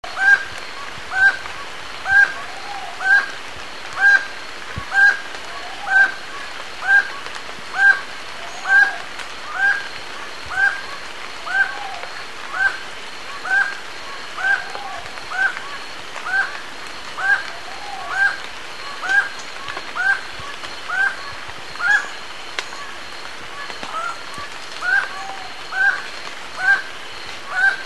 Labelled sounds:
Chestnut-tipped Toucanet (Aulacorhynchus derbianus)
- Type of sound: call
- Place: near Alto Dorado, Rio San Francisco drainage, Cajamarca, Peru
- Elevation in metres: 1500
- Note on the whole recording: part of longer series